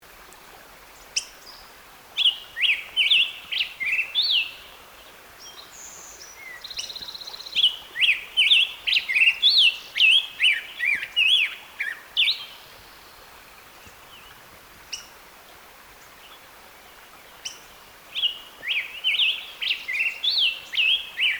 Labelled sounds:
Black-headed Grosbeak (Pheucticus melanocephalus)
- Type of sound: song
- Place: Dayton, Lyon County, Nevada, United States
- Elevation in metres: 1800
- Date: 2019-05-28 07:30